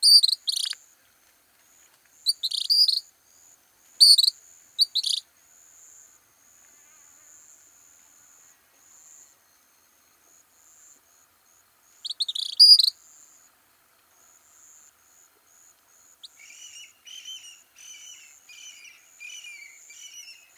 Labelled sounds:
Grey Kingbird (Tyrannus dominicensis)
- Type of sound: call